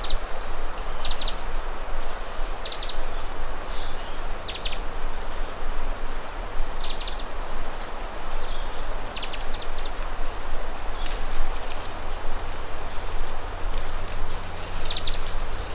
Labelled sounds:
Chestnut-backed Chickadee (Poecile rufescens)
- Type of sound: call